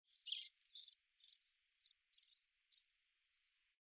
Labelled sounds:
Rock Bunting (Emberiza cia)
- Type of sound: alarm call, flight call
- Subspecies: cia
- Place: Bükki Nemzeti Park, Hungary
- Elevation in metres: 600
- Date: 2019-04-17 13:00